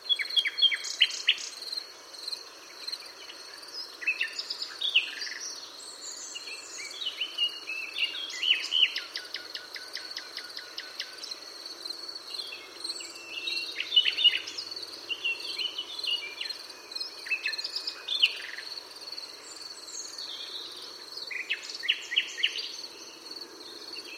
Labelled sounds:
Common Nightingale (Luscinia megarhynchos)
- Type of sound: song